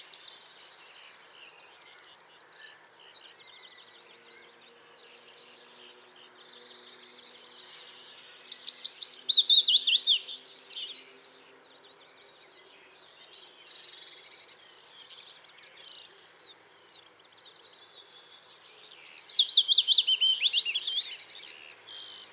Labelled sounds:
Willow Warbler (Phylloscopus trochilus)
- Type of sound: song